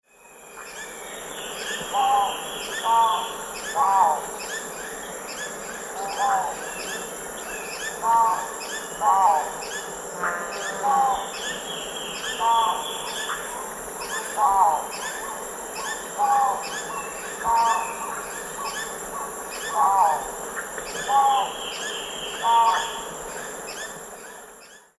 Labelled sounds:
Broad-billed Motmot (Electron platyrhynchum)
- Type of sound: duet
- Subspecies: platyrhynchum
- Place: Esmeraldas: Awacachi Biological Corridor, Río Tululví area, Ecuador
- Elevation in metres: 320